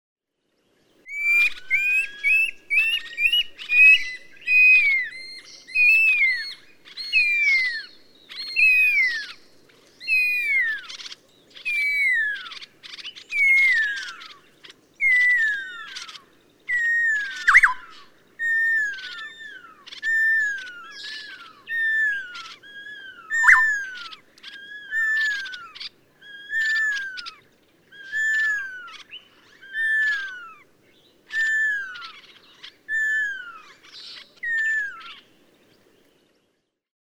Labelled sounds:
Pearl-spotted Owlet (Glaucidium perlatum)
- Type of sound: call
- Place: Janjanbureh, Janjanbureh, Central River, Gambia
- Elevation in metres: 10
- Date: 2018-06-23 10:00
- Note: Harrassed by Common Bulbul and Gonolek